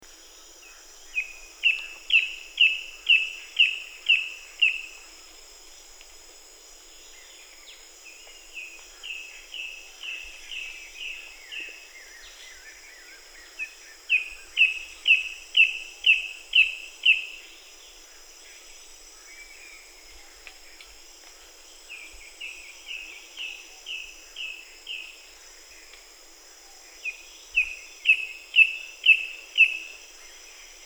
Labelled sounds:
Bamboo Antshrike (Cymbilaimus sanctaemariae)
- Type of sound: song
- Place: Colniza, Mato Grosso, Brazil
- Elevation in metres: 100
- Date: 2017-07-03 09:30